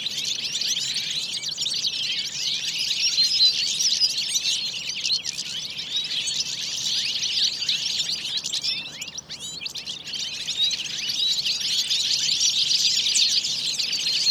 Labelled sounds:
European Goldfinch (Carduelis carduelis)
- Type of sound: song